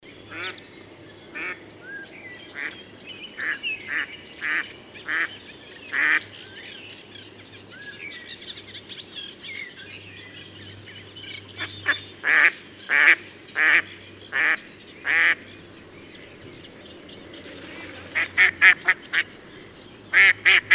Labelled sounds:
Mallard (Anas platyrhynchos)
- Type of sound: call
- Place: Marcilly-sur-Tille, Côte-d'Or, Bourgogne-Franche-Comté, France
- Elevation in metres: 280
- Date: 2005-08-07 08:00